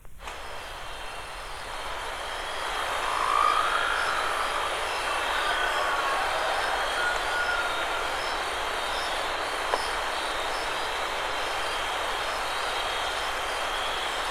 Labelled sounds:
Wattled Guan (Aburria aburri)